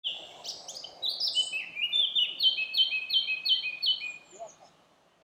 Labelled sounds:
Eurasian Blackcap (Sylvia atricapilla)
- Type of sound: song
- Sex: male
- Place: Riazzino, Locarno, Ticino, Switzerland
- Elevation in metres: 200
- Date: 2017-06-19 09:00